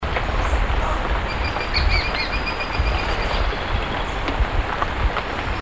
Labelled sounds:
Rusty-headed Spinetail (Synallaxis fuscorufa)
- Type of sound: song
- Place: Estacion San Lorenzo (abajo), Vereda San Lorenzo, PN Nevado de Santa Marta, Magdalena, Colombia
- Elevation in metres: 2140
- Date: 2000-11-02